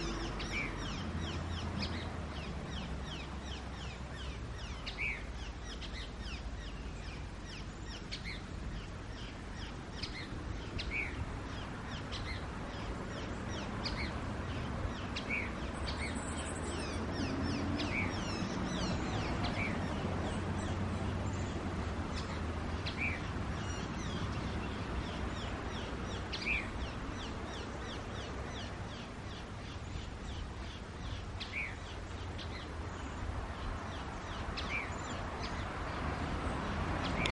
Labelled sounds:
Cassin's Kingbird (Tyrannus vociferans)